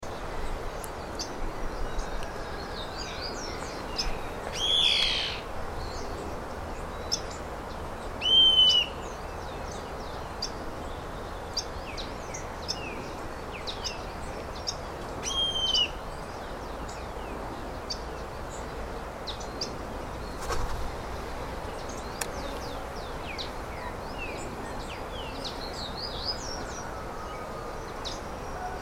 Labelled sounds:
Large-tailed Antshrike (Mackenziaena leachii)
- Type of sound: alarm call, call
- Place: São Sebastião da Grama, São Paulo, Brazil
- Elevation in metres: 1200
- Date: 2014-08-31 06:30